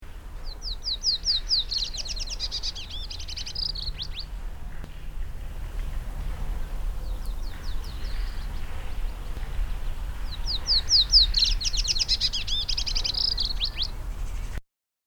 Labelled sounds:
Cinnamon-rumped Seedeater (Sporophila torqueola)
- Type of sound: song
- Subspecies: torqueola
- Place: Mex, Puebla, San gabriel Chilac, museo del Agua, Mexico
- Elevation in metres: 1300
- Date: 2010-06-27